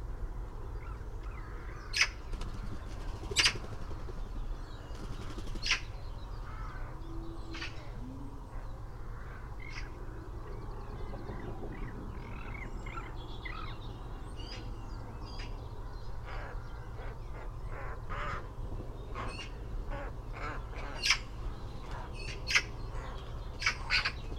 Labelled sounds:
Eurasian Magpie (Pica pica)
- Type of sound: call